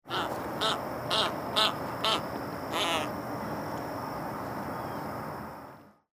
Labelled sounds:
Tricolored Heron (Egretta tricolor)
- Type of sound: call
- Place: South Padre Is, Birding and Nature Center, Cameron County, Texas, United States
- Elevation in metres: 0
- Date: 2017-12-13 13:53
- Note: adult